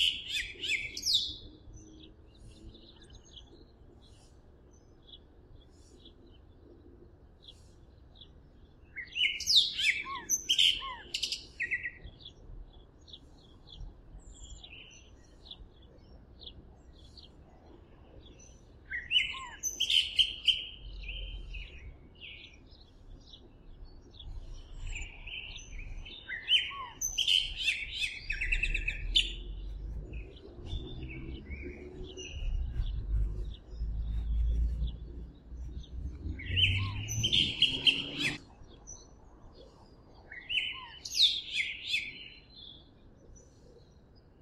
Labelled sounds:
Blue Mockingbird (Melanotis caerulescens)
- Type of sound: song